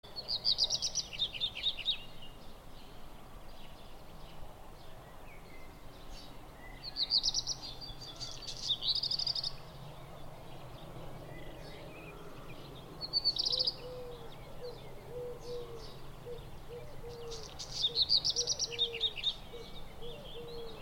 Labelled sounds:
Common Redstart (Phoenicurus phoenicurus)
- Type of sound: song
- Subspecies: hybrid
- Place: Ciney, Namur, Wallonie, Belgium
- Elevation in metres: 220
- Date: 2020-05-03 09:00